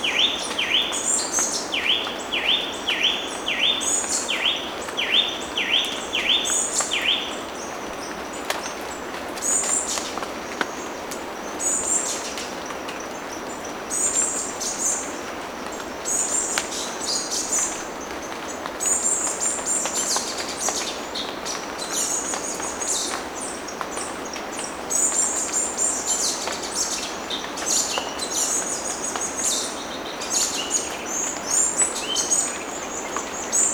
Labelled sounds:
Ochre-breasted Tanager (Chlorothraupis stolzmanni)
- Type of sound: song